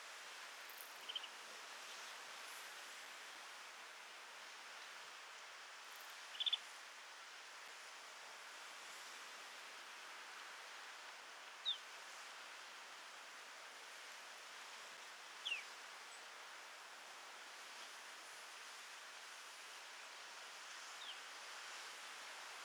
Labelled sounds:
Snow Bunting (Plectrophenax nivalis)
- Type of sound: call, two types of calls
- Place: Île-de-Sein, Finistère, Bretagne, France
- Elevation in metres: 0
- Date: 2021-09-28 08:30